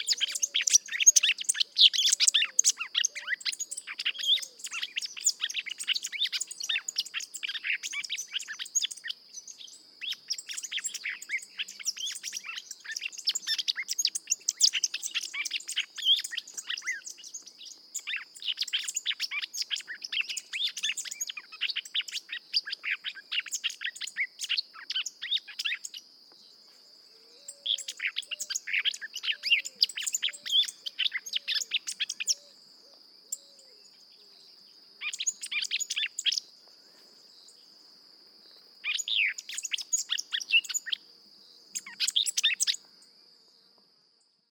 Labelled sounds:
Green-chinned Euphonia (Euphonia chalybea)
- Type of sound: song